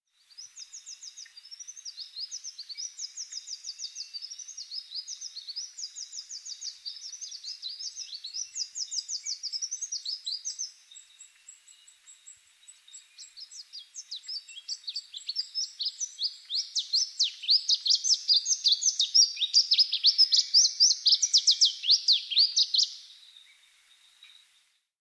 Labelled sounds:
Spectacled Whitestart (Myioborus melanocephalus)
- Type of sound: duet
- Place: Abra Patricia road, San Martín, Peru
- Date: 2008-01-05 06:50
- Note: ID certainty 100%. (Archiv. tape 526 side A track 79 seq. A)